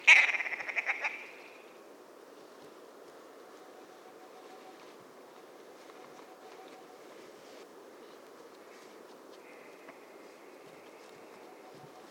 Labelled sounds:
Willow Ptarmigan (Lagopus lagopus)
- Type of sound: song
- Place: Gustavsbrännan, Västernorrland County, Sweden
- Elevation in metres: 360
- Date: 2022-03-19 04:50